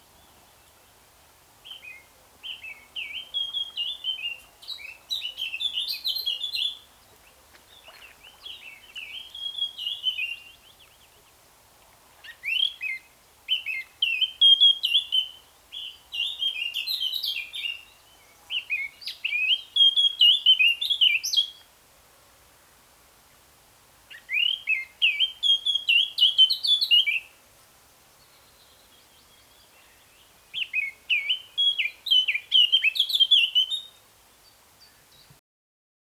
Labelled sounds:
Eurasian Blackcap (Sylvia atricapilla)
- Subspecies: atricapilla